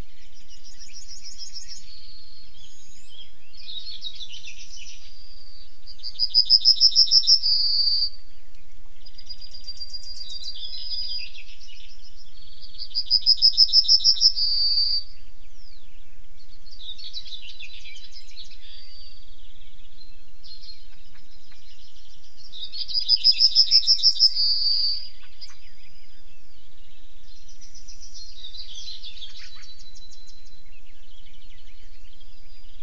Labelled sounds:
Yellowhammer (Emberiza citrinella)
- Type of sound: song